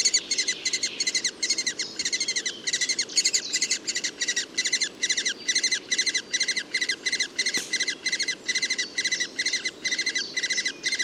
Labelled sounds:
Great Spotted Woodpecker (Dendrocopos major)
- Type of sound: begging call